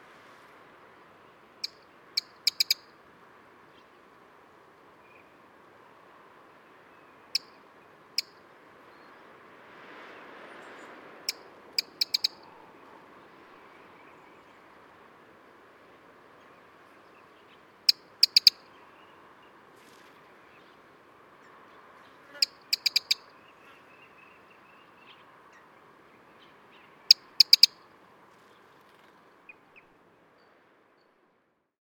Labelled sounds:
Subdesert Brush Warbler (Nesillas lantzii)
- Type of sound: call